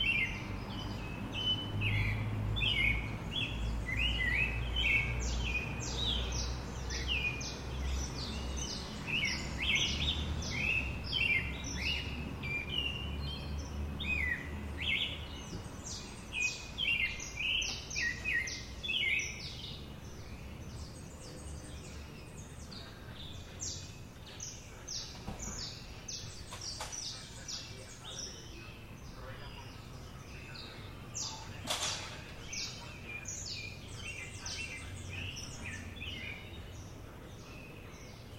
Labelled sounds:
Black-billed Thrush (Turdus ignobilis)
- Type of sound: dawn song